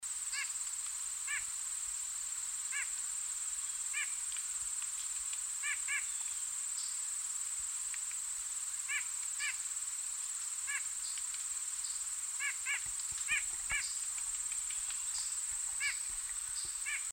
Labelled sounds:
White-breasted Nuthatch (Sitta carolinensis)
- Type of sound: call
- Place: Stony Creek Metropark, Macomb County, Michigan, United States
- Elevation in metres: 240
- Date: 2015-09-23 09:30